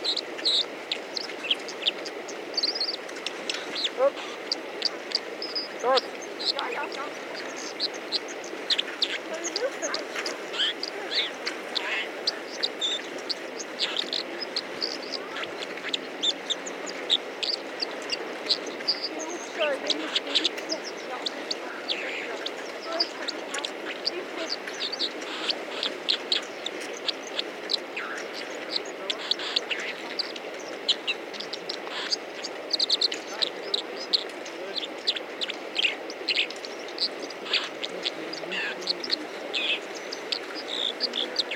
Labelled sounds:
White-throated Dipper (Cinclus cinclus)
- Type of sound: song